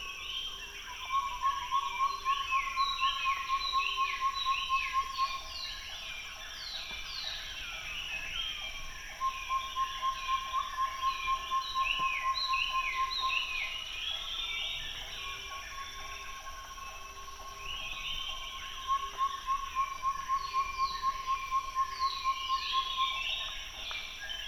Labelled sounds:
Black-throated Babbler (Stachyris nigricollis)
- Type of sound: song